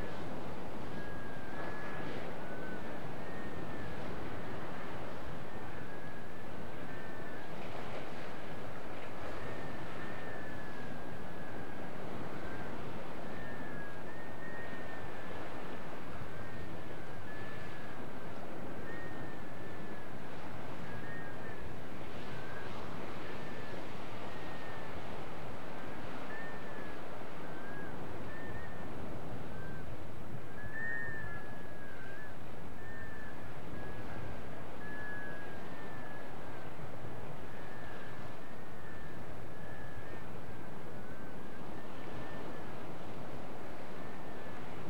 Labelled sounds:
Black Scoter (Melanitta americana)
- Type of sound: song